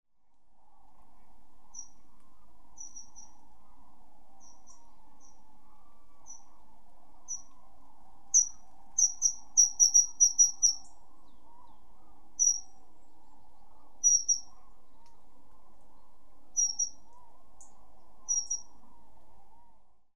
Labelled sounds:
Dunnock (Prunella modularis)
- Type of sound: call
- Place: Akcja Siemianowka Bird Ringing Station (near Siemianowka), Podlaskie Voivodeship, Poland
- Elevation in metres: 150
- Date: 2020-10-11 05:30